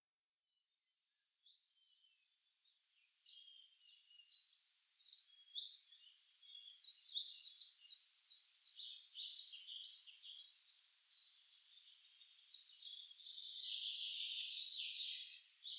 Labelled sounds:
Common Firecrest (Regulus ignicapilla)
- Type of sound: song
- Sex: male
- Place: Vierhouterbosch, Netherlands
- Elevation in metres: 60
- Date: 2020-05-18 06:57